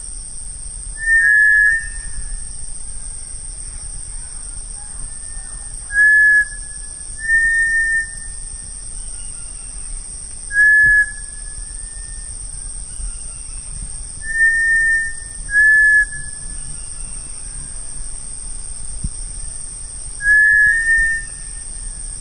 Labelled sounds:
Cinereous Tinamou (Crypturellus cinereus)
- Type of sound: song